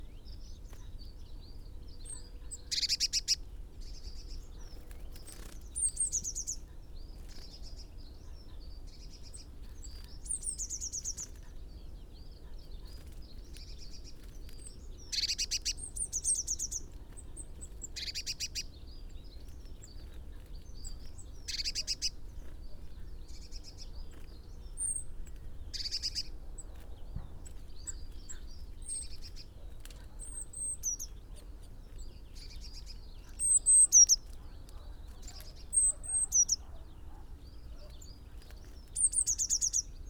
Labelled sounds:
Eurasian Blue Tit (Cyanistes caeruleus)
- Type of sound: call
- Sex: female, male
- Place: Ryedale District (near West Lutton), North Yorkshire, England, United Kingdom
- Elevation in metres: 100
- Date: 2014-03-05 08:50
- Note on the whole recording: Blue tit calls ... not filtered ... parabolic ... traffic noise ... pair chasing and calling